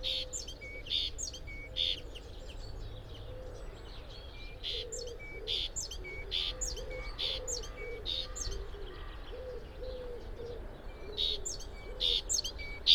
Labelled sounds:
Great Tit (Parus major)
- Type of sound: call